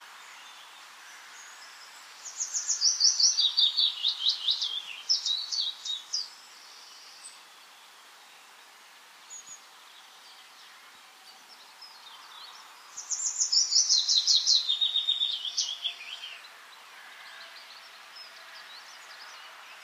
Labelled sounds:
Willow Warbler (Phylloscopus trochilus)
- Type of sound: song
- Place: Dacorum District (near Tring), Hertfordshire, England, United Kingdom
- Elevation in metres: 110
- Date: 2014-05-19 16:00